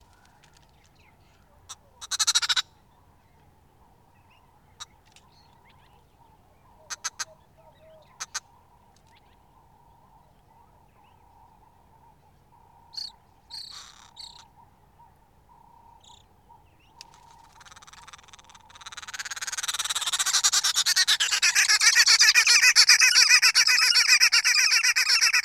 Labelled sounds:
Green Wood Hoopoe (Phoeniculus purpureus)
- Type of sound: call, duet
- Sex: female, male
- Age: adult
- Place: Marondera, Mashonaland East Province, Zimbabwe
- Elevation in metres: 1500
- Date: 1995-04-16 07:30
- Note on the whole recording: pair calls & duetting